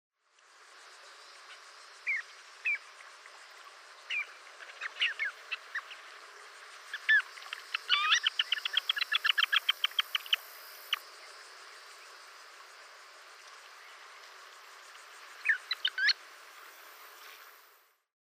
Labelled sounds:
Stilt Sandpiper (Calidris himantopus)
- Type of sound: call
- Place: Biolab Road, Canaveral National Seashore, Brevard County, Florida, United States
- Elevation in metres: 0
- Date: 2013-07-25 10:42